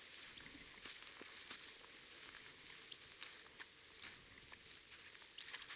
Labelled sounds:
Pallas's Reed Bunting (Emberiza pallasi)
- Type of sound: call
- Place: Argalant, Töv, Mongolia
- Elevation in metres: 1200
- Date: 2022-09-10 08:00